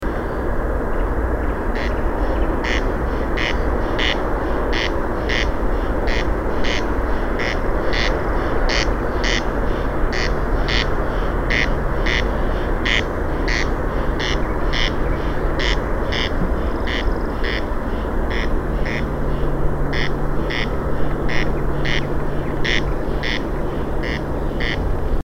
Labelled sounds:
Corn Crake (Crex crex)
- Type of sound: song
- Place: Årike fyris (near Uppsala), Uppsala, Uppsala län, Sweden
- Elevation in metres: 0
- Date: 2019-05-25 23:57
- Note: Drizzling, light wind, 12C Telinga parabola w mono mic. No filtering